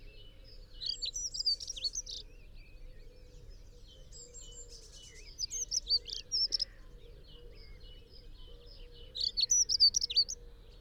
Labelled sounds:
Dunnock (Prunella modularis)
- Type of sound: song